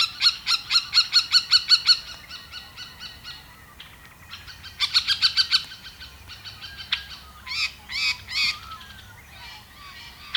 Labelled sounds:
Purple-gaped Honeyeater (Lichenostomus cratitius)